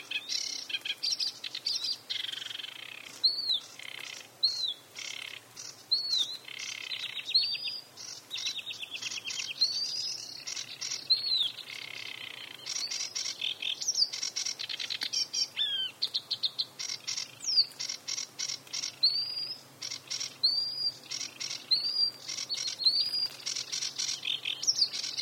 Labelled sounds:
Sedge Warbler (Acrocephalus schoenobaenus)
- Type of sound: song